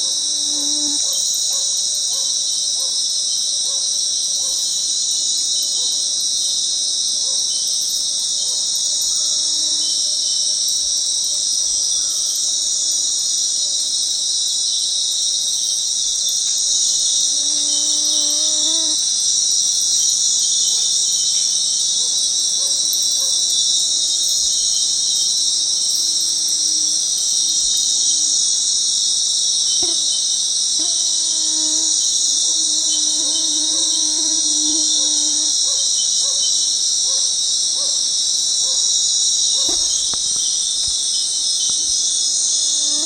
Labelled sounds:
Long-tailed Potoo (Nyctibius aethereus)
- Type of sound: call